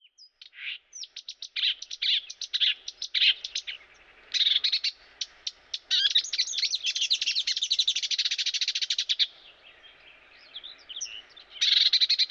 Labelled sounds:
Marsh Warbler (Acrocephalus palustris)
- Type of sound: song
- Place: Älvtået, Sweden
- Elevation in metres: 20
- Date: 2023-06-06 04:45